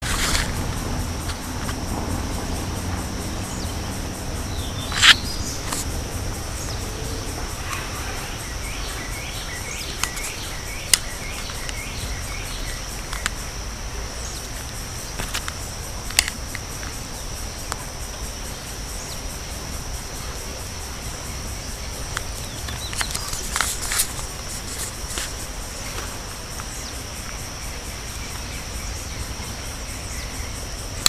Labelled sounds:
Yellow-bellied Seedeater (Sporophila nigricollis)
- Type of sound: song
- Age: adult
- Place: Iporá, State of Goiás, Brazil
- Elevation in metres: 600
- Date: 2023-03-17 07:54
- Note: Royal Road. Gallery forest in the Santo Antônio River